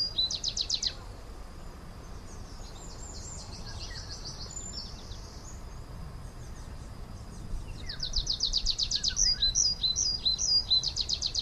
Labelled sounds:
Tree Pipit (Anthus trivialis)
- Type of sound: song